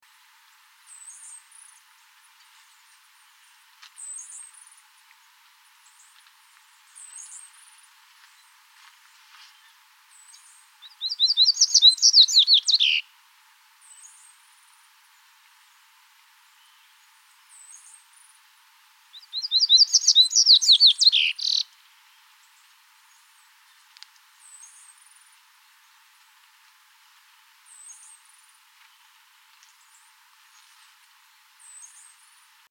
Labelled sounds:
Double-collared Seedeater (Sporophila caerulescens)
- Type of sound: song
- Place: Parna Caparaó, Alto Caparaó, Minas Gerais, Brazil
- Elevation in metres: 2200
- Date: 2012-03-23 08:00
- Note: Spontaneous song. Shrubby vegetation of the Campos de Altitude next to Casa Queimada